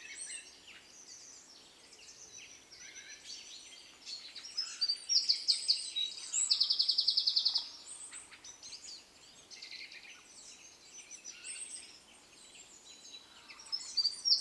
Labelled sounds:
Eurasian Wren (Troglodytes troglodytes)
- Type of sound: song